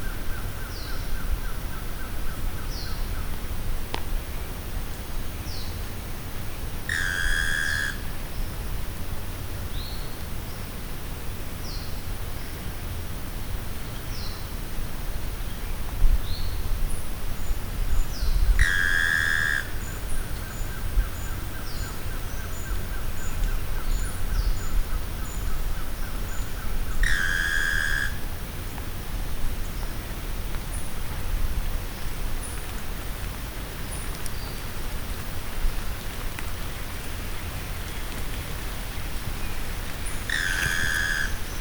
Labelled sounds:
Southern Bentbill (Oncostoma olivaceum)
- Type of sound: song